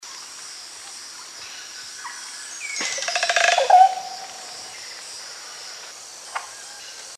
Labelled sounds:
Olive Oropendola (Psarocolius bifasciatus)
- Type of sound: song,call
- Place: Parque Estadual Chandless, Santa Rosa do Purus, Acre, Brazil
- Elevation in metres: 280
- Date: 2008-08-09 12:55
- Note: DCB 632-16